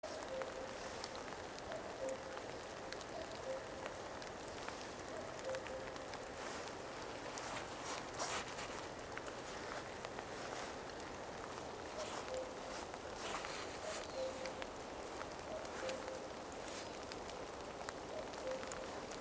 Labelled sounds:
Common Cuckoo (Cuculus canorus)
- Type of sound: song
- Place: Urzhumskoye lesnichestvo, Zvenigovsky District, Mari El Republic, Russian Federation
- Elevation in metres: 70
- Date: 2016-04-23 11:30
- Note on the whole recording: is the earliest registration